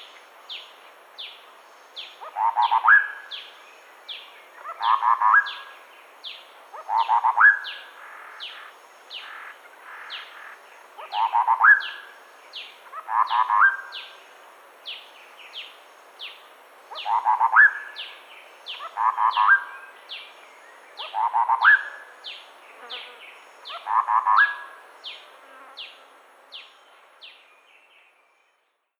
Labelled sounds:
White-browed Scimitar Babbler (Pomatorhinus schisticeps)